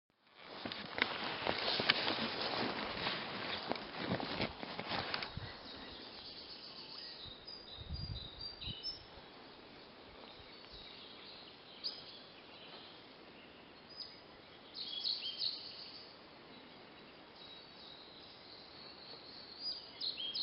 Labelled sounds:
Collared Flycatcher (Ficedula albicollis)
- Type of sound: song
- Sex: male
- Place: Jungfruskär, Houtskari, Finland
- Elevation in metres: 10
- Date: 2016-05-21 13:00
- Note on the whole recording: A hybrid Collared x Pied Flycatcher male (Ficedula albicollis x hypoleuca). The recording is a combination of 3 video clips, recorded with Nikon D90 internal microphone, converted to mp3. Was displaying at a nest box. The nest box was still empty, thus probably not (yet) paired. Had some quarrel with neighbouring Pied Flycatchers, which can be heard well especially in the end part of the recording. Note that this observation has not yet been assessed by the local rarities committee (has been submitted)